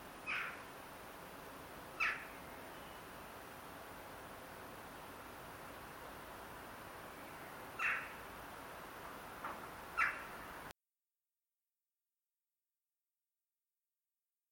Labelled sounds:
Western Jackdaw (Coloeus monedula)
- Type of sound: flight call
- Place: Troyes, Aube, Grand Est, France
- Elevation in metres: 120
- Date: 2020-03-24 07:30